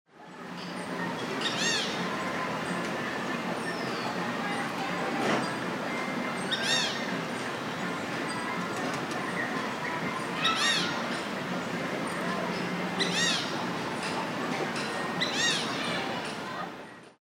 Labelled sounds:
Fulvous Whistling Duck (Dendrocygna bicolor)
- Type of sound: song
- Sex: male
- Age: adult
- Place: Parque Jipiro, Ciudad de Loja, Loja, Ecuador
- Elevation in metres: 2100
- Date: 2015-08-27 08:30
- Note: It is quite possible that this individual has been artificially introduced into this lake